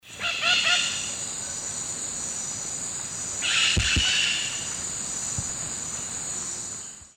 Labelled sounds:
White-eyed Parakeet (Psittacara leucophthalmus)
- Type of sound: flight call
- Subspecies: callogenys
- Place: Pastaza: Churunalpi, 5 km N Canelos, Ecuador
- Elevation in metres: 600
- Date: 1996-09-10 17:00